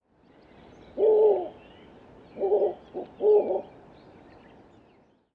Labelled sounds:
Ural Owl (Strix uralensis)
- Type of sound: call, song
- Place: Umeå stad, Västerbottens län, Sweden
- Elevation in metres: 10
- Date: 2021-05-09 06:30